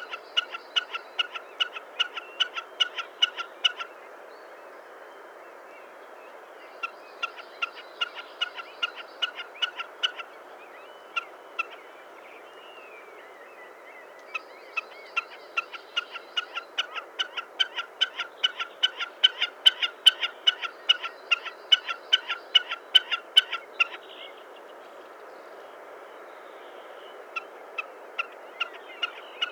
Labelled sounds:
Common Snipe (Gallinago gallinago)
- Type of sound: call